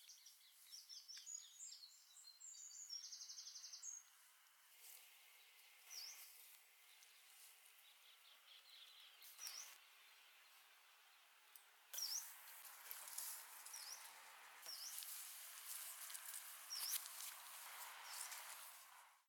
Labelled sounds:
Yellow-browed Warbler (Phylloscopus inornatus)
- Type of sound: call